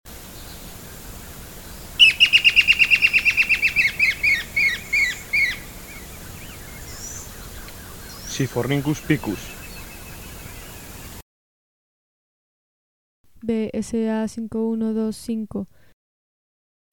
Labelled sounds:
Straight-billed Woodcreeper (Dendroplex picus)
- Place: PNN Tayrona, sectores Cañaveral y Arrecifes, Colombia
- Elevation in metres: 155
- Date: 1996-01-09